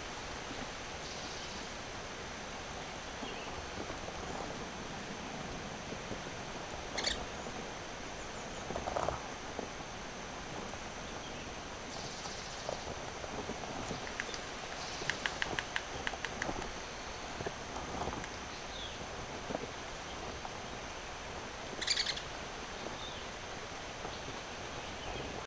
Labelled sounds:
Grey-capped Pygmy Woodpecker (Yungipicus canicapillus)
- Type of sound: male trills